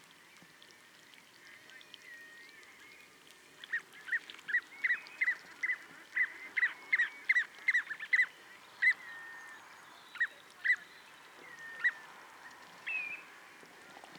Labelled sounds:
Common Ringed Plover (Charadrius hiaticula)